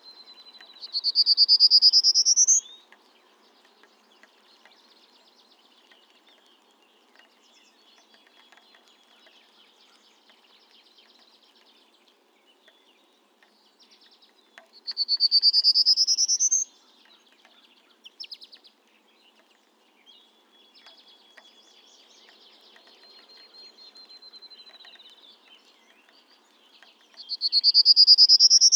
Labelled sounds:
Prairie Warbler (Setophaga discolor)
- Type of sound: song